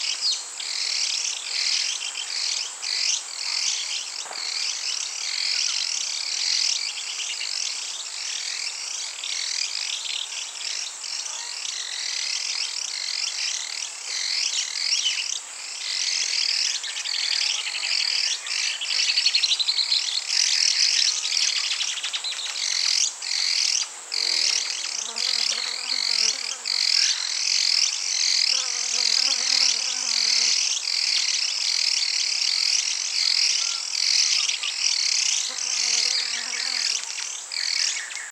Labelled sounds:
Chestnut-fronted Helmetshrike (Prionops scopifrons)
- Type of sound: call